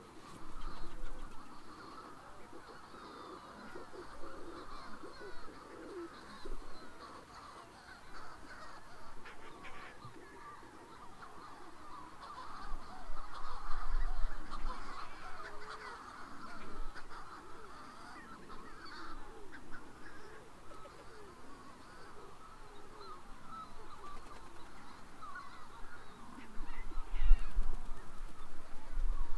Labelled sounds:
Manx Shearwater (Puffinus puffinus)
- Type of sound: call, flight call, nocturnal flight call
- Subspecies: puffinus
- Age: adult
- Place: Isle of Rum, Scotland, United Kingdom
- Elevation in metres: 650
- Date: 2020-07-24 00:10
- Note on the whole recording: Flight calls of birds entering the colony at night. Wing flapping can be heard from birds passing close to the recorder